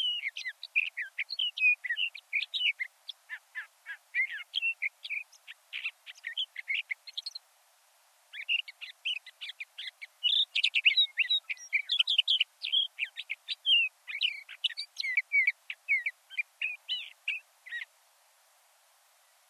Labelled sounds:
Sage Thrasher (Oreoscoptes montanus)
- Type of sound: song